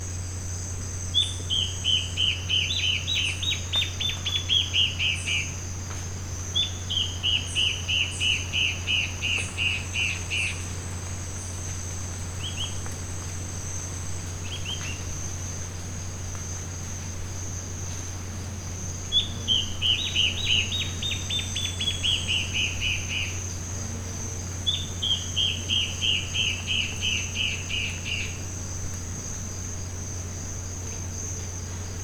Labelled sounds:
Yellow-browed Antbird (Hypocnemis hypoxantha)
- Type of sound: duet, song
- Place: Anavilhanas Jungle Lodge, municipality of Novo Airão, Rio Negro, Brazil
- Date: 2009-04-06
- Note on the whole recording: After playback; track T1953